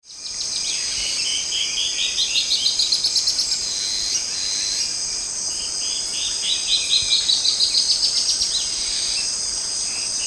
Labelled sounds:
Dusky-throated Antshrike (Thamnomanes ardesiacus)
- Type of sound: song
- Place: Amazon Manu Lodge, Madre de Dios, Peru
- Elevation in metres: 260
- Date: 2011-10-11 9:11
- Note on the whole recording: With a large mixed understory flock. Males and females seen (vocal?). Possibly an aggressive encounter between two pairs? Same birds as next cut